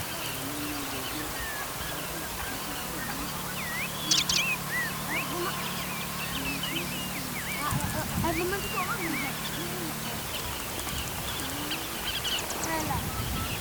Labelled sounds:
Black-backed Cisticola (Cisticola eximius)